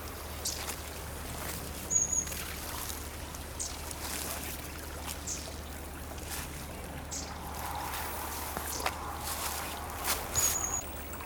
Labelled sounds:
Long-tailed Tit (Aegithalos caudatus)